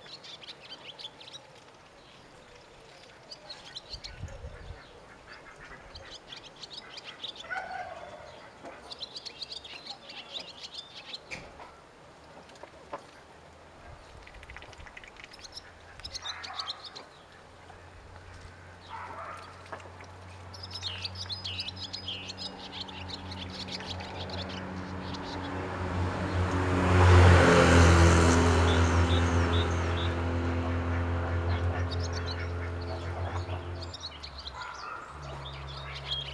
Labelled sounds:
Barn Swallow (Hirundo rustica)
- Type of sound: song